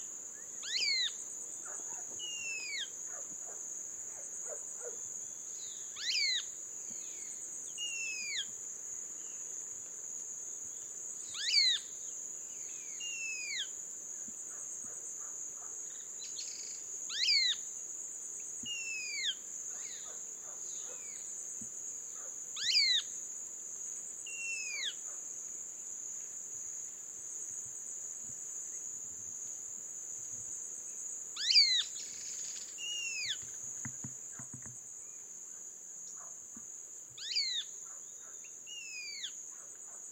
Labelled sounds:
Maranon Spinetail (Synallaxis maranonica)
- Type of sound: song
- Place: San Ignacio, Cajamarca, Peru
- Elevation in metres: 800
- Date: 2015-06-18 15:30